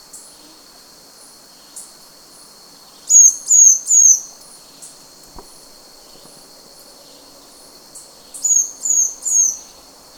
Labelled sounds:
Chestnut-headed Tanager (Thlypopsis pyrrhocoma)